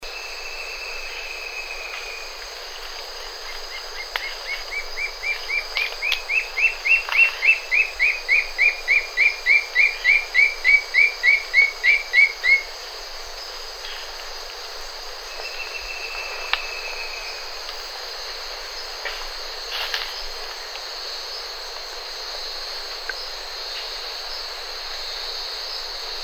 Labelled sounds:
Rufous-capped Nunlet (Nonnula ruficapilla)
- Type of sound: canto
- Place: FLONA de Carajás, Parauapebas-PA, Pará, Brazil
- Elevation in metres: 400
- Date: 2014-07-19 16:45
- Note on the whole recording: perch-height:8m; distance to observer:10m; habitat:Amazônia - Centro Xingu; recorder:Sony PCM-M10; microphone:Sennheiser ME-066; volume setting:??; weather:Ensolarado